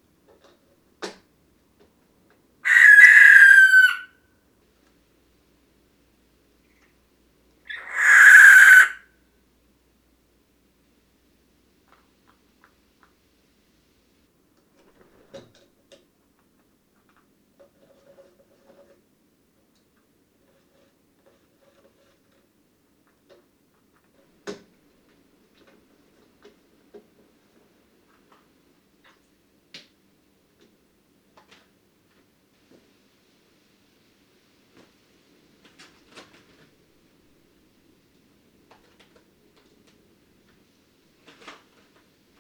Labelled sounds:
Western Barn Owl (Tyto alba)